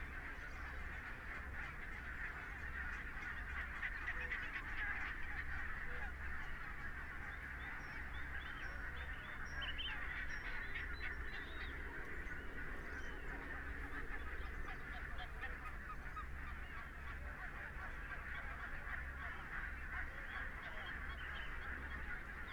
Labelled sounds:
Barnacle Goose (Branta leucopsis)